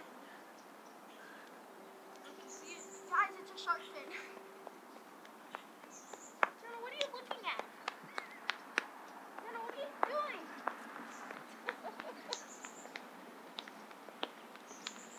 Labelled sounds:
White-crowned Sparrow (Zonotrichia leucophrys)
- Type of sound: song